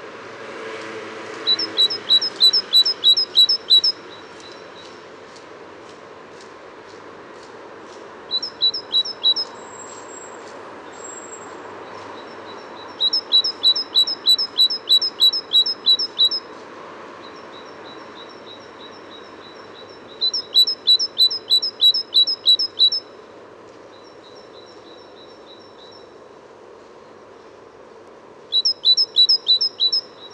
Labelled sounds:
Great Tit (Parus major)
- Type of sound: song